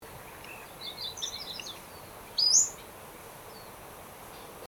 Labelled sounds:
Pacific-slope Flycatcher (Empidonax difficilis)
- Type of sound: call
- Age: adult
- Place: Lincoln Ranch, Bill Williams River, Arizona, United States
- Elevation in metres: 260
- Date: 2022-05-14 09:00
- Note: About 5m away in willow dominated riparian area